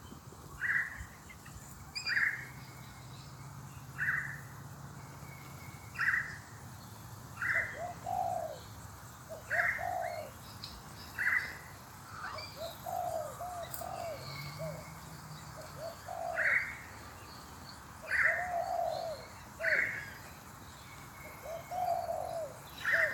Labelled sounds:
Little Friarbird (Philemon citreogularis)
- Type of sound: call